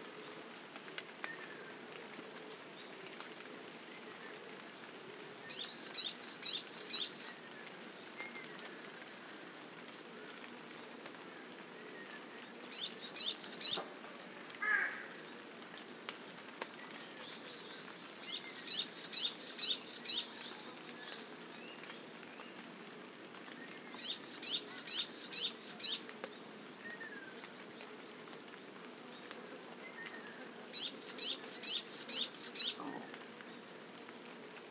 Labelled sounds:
Japanese Tit (Parus minor)
- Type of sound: song